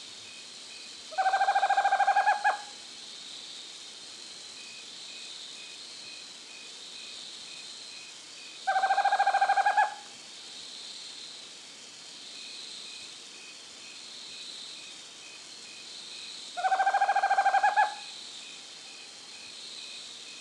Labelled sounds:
Tropical Screech Owl (Megascops choliba)
- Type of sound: song